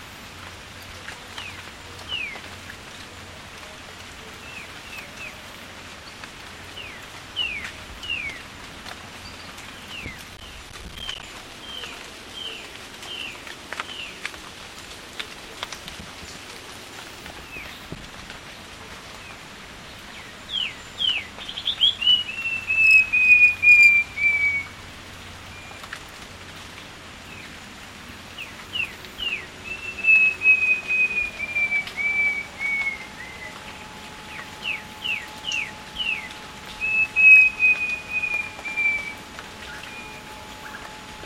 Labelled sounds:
Short-tailed Babbler (Pellorneum malaccense)